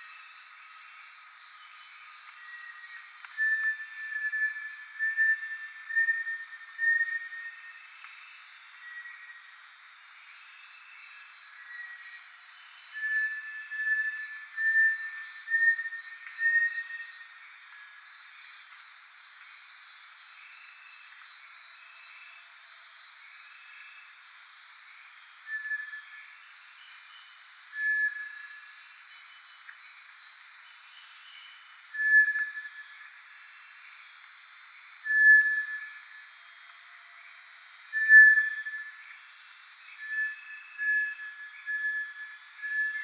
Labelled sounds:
Bartlett's Tinamou (Crypturellus bartletti)
- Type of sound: song